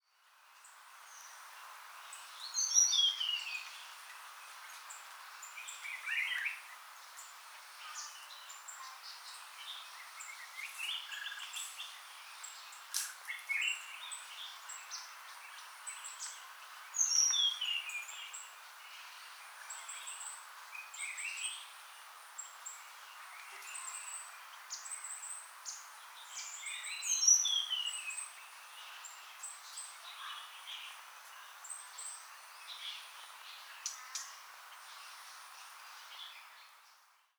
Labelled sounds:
Hill Blue Flycatcher (Cyornis whitei)
- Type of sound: song
- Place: Doi Sa Ngo, Chiang Saen District, Chiang Rai, Thailand
- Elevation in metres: 550
- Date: 2021-12-26 08:00